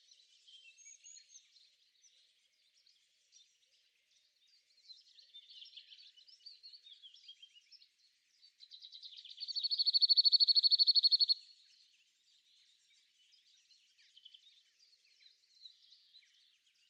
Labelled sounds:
Cirl Bunting (Emberiza cirlus)
- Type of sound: song